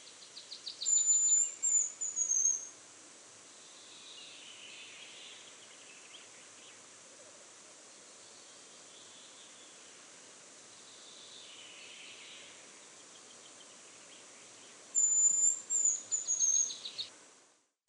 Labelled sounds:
Hazel Grouse (Tetrastes bonasia)
- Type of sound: song